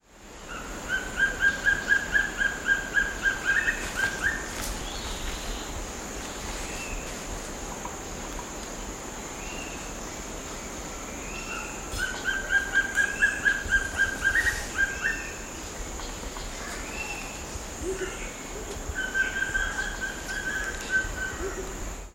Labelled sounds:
Wing-barred Piprites (Piprites chloris)
- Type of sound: song
- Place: Rio Grande forest reserve, Bolívar, Venezuela
- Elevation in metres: 160
- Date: 2015-02-06 00:00